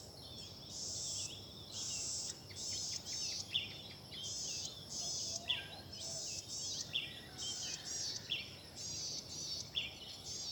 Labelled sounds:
Golden-headed Cisticola (Cisticola exilis)
- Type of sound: song